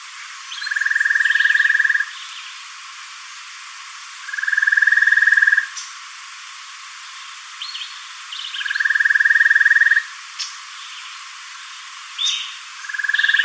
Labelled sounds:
Olive Bushshrike (Chlorophoneus olivaceus)
- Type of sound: song
- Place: Bathurst, Eastern Cape, South Africa
- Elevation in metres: 240
- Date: 2015-05-16 11:57